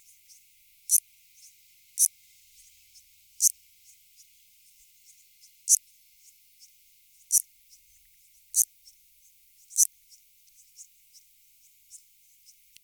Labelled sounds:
Illyrican Walking Bush-cricket (Psorodonotus illyricus)
- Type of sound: calling song
- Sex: male
- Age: adult
- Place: Dalmatien, Kamenak östl. Rijeka, Croatia
- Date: 1979-07-22 11:20
- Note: Filename: psil7908.wav; tape no.: U12g